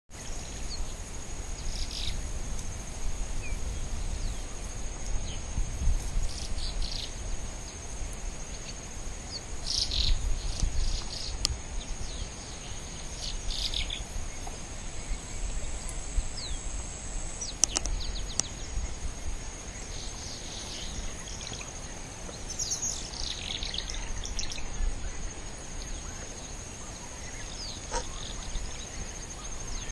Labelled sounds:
White-rumped Swallow (Tachycineta leucorrhoa)
- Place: Puntas de Valentín, Departamento de Salto, Uruguay
- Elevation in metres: 120
- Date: 2019-02-05 11:00